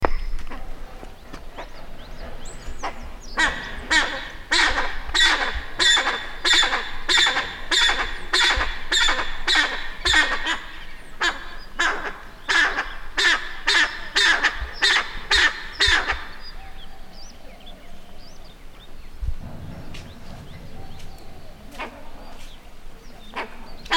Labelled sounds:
Brown Eared Pheasant (Crossoptilon mantchuricum)
- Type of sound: song
- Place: Xuanzhong Si (Temple), Jiaocheng, Shanxi Province, China
- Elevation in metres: 1000
- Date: 2012-06-22 09:00
- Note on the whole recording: Probably a bird from a different flock to XC111761